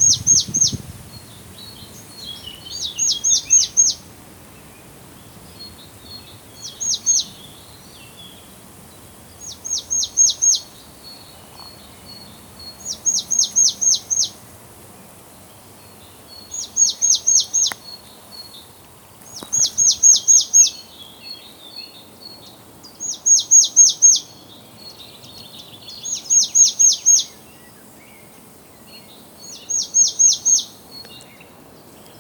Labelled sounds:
Marsh Tit (Poecile palustris)
- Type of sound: song